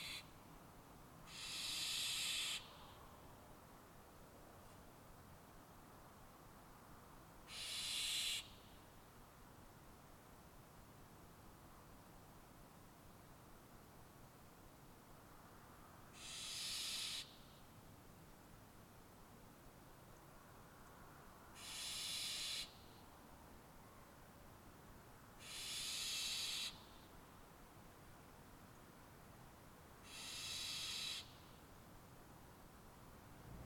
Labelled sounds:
Western Barn Owl (Tyto alba)